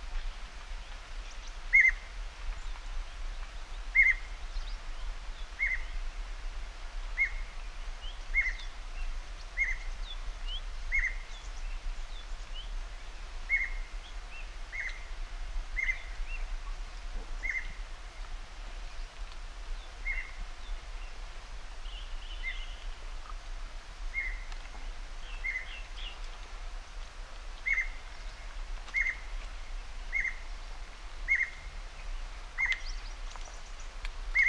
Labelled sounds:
Lesser Necklaced Laughingthrush (Garrulax monileger)
- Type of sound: call